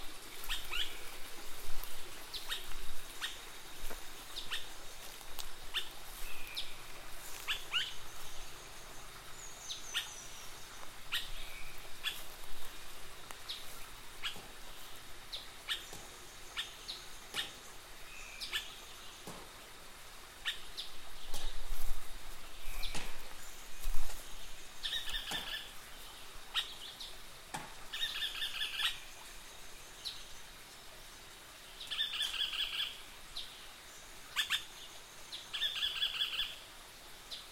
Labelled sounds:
White-eyed Foliage-gleaner (Automolus leucophthalmus)
- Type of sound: call, song
- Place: Rio Bonito de Baixo - Nova Friburgo - RJ, Brazil
- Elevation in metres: 850
- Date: 2015-10-19 08:30
- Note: Two birds at the forest by the creek